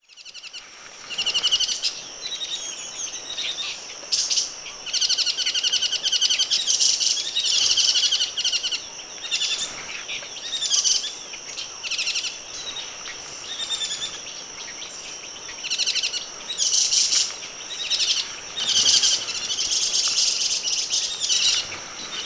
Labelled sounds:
Yunnan Fulvetta (Alcippe fratercula)
- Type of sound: call
- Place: Doi Pha Tang, Doi Inthanon National Park, Thailand
- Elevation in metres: 1500
- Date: 2014-07-10 16:30
- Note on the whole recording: Flock of about ten birds feeding in middle story